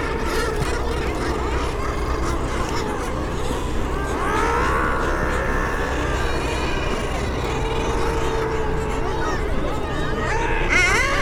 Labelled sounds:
Common Murre (Uria aalge)